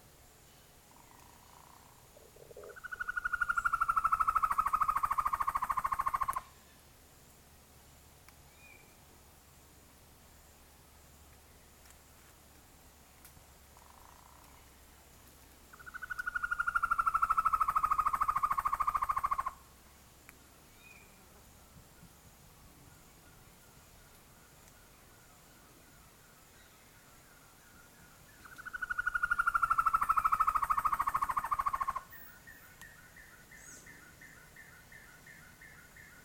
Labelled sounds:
Masked Antpitta (Hylopezus auricularis)
- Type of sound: song